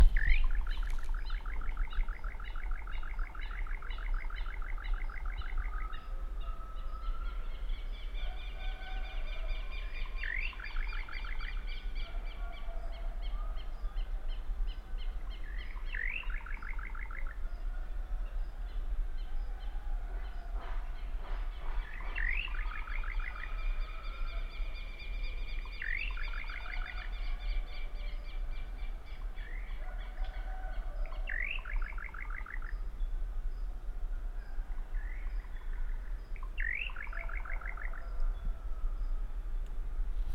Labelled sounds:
Little Nightjar (Setopagis parvula)
- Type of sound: song
- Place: San Joaquin (near Puerto Ustarez), Mamore, Departamento del Beni, Bolivia
- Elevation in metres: 140
- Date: 2021-08-13 05:59